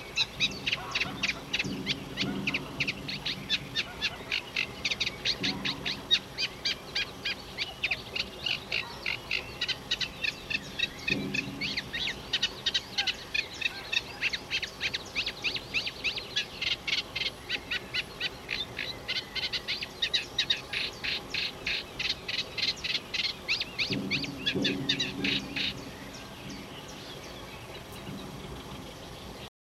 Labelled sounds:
Eurasian Reed Warbler (Acrocephalus scirpaceus)
- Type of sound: song